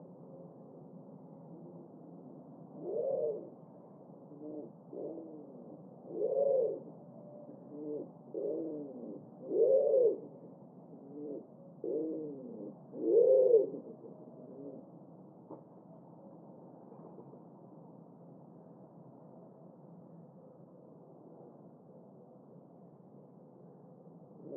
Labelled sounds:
Common Wood Pigeon (Columba palumbus)
- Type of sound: song
- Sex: male
- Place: Fontaine-le-Comte, Vienne, Nouvelle-Aquitaine, France
- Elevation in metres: 140
- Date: 2020-05-24 07:00